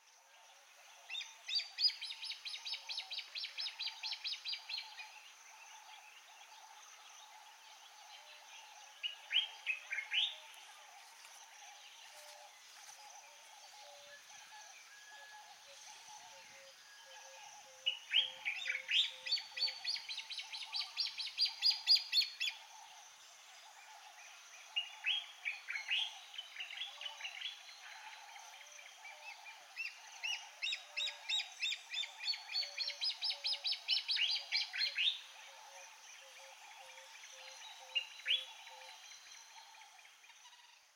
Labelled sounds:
African Pied Hornbill (Lophoceros fasciatus)
- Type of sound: song
- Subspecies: semifasciatus
- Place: Diembéring (village), Oussouye, Casamance, Senegal
- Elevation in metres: 5
- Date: 2016-10-15 07:30
- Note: One bird calling from top of a large tree, another present nearby